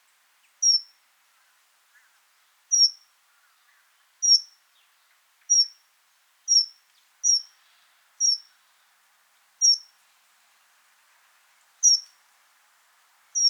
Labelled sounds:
Dunnock (Prunella modularis)
- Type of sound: call